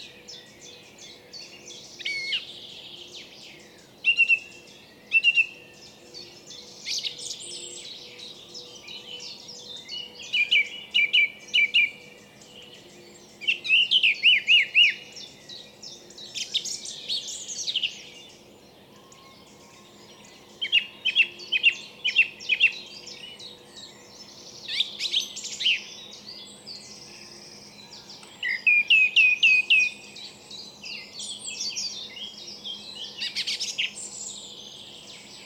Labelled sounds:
Song Thrush (Turdus philomelos)
- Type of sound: song